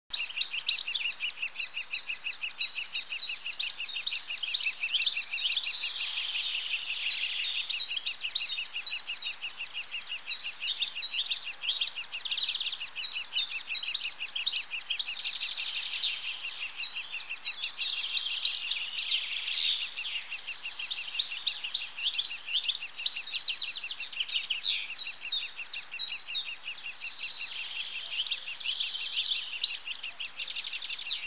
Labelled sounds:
Great Spotted Woodpecker (Dendrocopos major)
- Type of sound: begging call
- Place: Ammeersee-S, W-Damm, near Fischen/Pähl, Weilheim-Schongau, Oberbayern, Bayern, Germany
- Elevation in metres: 550
- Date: 2016-05-18 11:24
- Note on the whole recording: in a tree cave, only the adults were to see from time to time